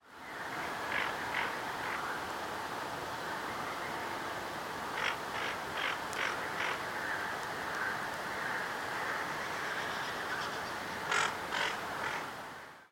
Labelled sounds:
Tufted Duck (Aythya fuligula)
- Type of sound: call, flight call, nocturnal flight call
- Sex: female
- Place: Arrondissement Halle-Vilvoorde (near Linkebeek), Vlaams-Brabant, Vlaams Gewest, Belgium
- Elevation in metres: 40
- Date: 2023-05-20 04:35